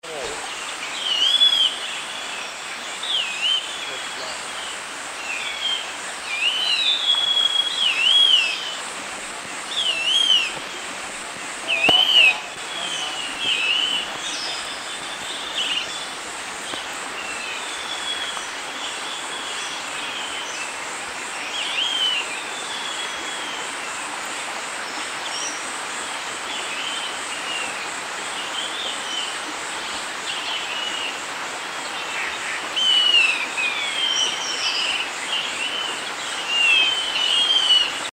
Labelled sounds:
White-throated Laughingthrush (Pterorhinus albogularis)
- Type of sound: call
- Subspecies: albogularis
- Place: Zhemgang, Bhutan
- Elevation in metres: 1900
- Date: 2012-11-11 15:30